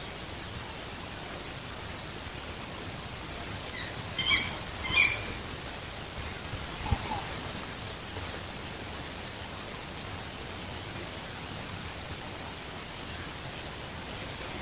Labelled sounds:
Tawny Owl (Strix aluco)